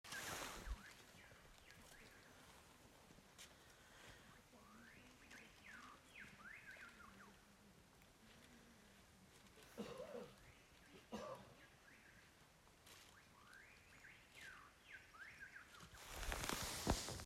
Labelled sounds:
Striated Laughingthrush (Grammatoptila striata)
- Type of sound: call
- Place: Below Bompu Camp, Eaglenest at 1800 meters, India
- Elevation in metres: 1900
- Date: 2019-03-22 09:30